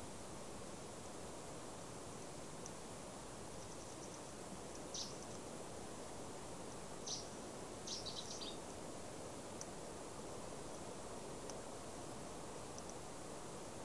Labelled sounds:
Cetti's Warbler (Cettia cetti)
- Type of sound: song